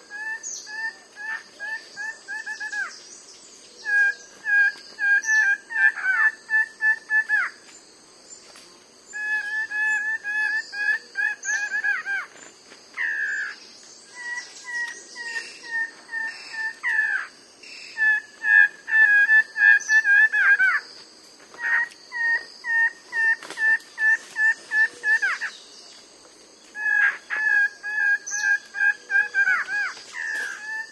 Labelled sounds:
Plain-winged Antshrike (Thamnophilus schistaceus)